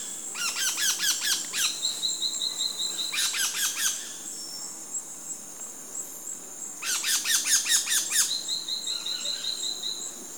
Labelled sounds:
Carmiol's Tanager (Chlorothraupis carmioli)
- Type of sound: call
- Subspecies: lutescens
- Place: Calle Maipo Trail, Cerro Azul, Panama
- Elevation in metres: 800
- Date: 2019-07-06 18:10
- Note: Different birds to those in XC496124